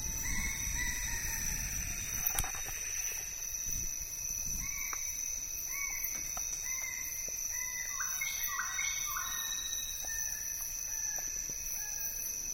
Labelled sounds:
Common Paradise Kingfisher (Tanysiptera galatea)
- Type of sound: song